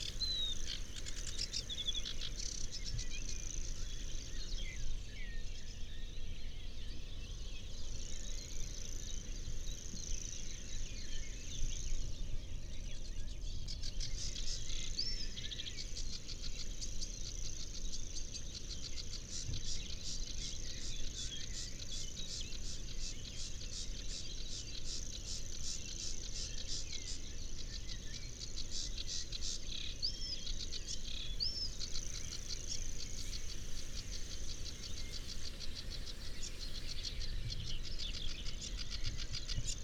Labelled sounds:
Sedge Warbler (Acrocephalus schoenobaenus)
- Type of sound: song